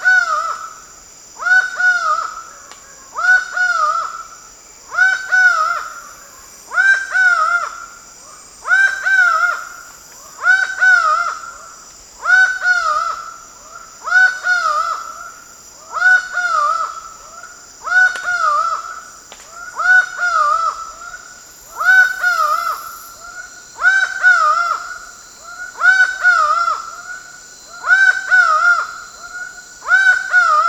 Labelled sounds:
Laughing Falcon (Herpetotheres cachinnans)
- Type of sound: song?